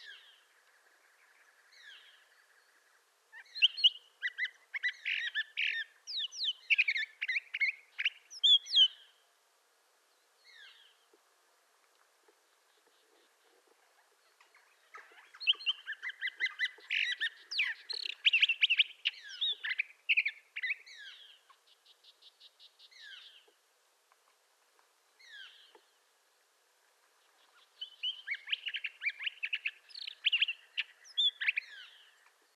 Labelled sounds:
Curve-billed Thrasher (Toxostoma curvirostre)